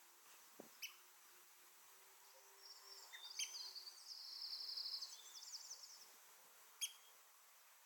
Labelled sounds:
Eurasian Oystercatcher (Haematopus ostralegus)
- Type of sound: call
- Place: Bornem P. Colomalaan (near Bornem), Antwerpen, Vlaams Gewest, Belgium
- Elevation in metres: 0
- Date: 2022-05-21 07:30